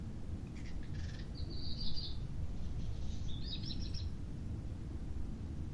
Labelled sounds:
Black Redstart (Phoenicurus ochruros)
- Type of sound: song
- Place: Region Hannover (near Uetze), Niedersachsen, Germany
- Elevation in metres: 60
- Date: 2021-05-08 04:15
- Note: Olympus LS-P2 - recording not modified